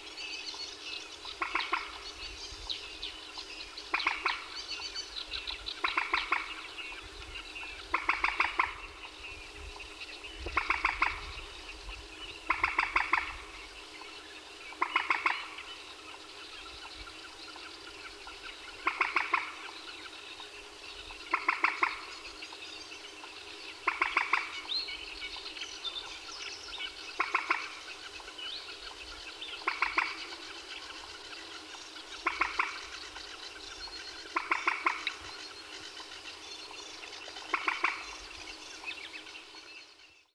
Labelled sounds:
Common Moorhen (Gallinula chloropus)
- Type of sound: call